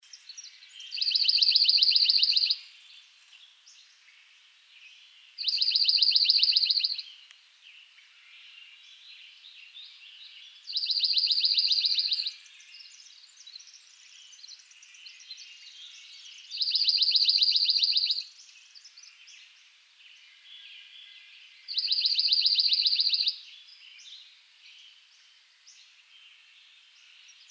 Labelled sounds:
Dark-eyed Junco (Junco hyemalis)
- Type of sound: song
- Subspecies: montanus
- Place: Heather-Dina Provincial Park, near Mackenzie, British Columbia, Canada
- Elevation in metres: 700
- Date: 2014-06-21 04:11